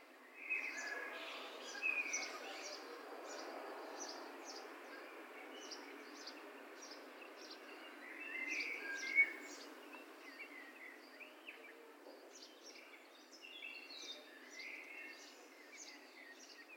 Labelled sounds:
House Sparrow (Passer domesticus)